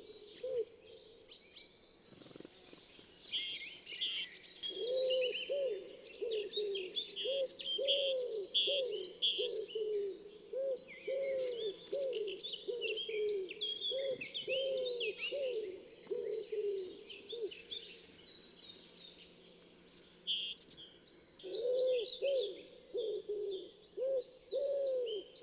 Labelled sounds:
Common Wood Pigeon (Columba palumbus)
- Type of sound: song